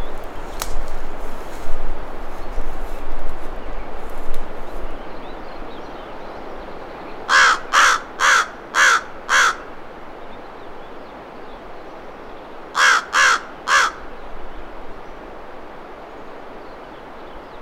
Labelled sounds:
American Crow (Corvus brachyrhynchos)
- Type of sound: call